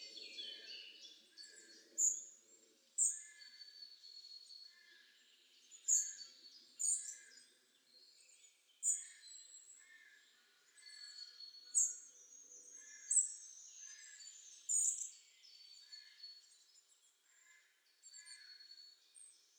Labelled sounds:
Spotted Flycatcher (Muscicapa striata)
- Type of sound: song